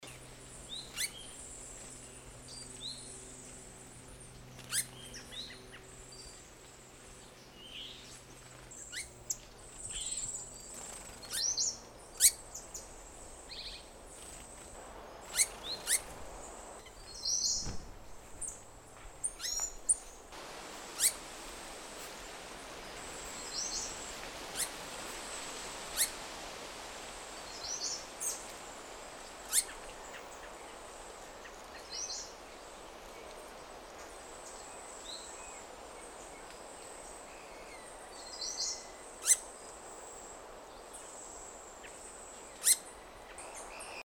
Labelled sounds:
Scarlet-thighed Dacnis (Dacnis venusta)
- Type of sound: call
- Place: Altos del Torreón, Altos de Cerro Azul, Panama
- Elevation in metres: 800
- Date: 2011-04-01
- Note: Male and female feeding. Sqeaky foreground notes only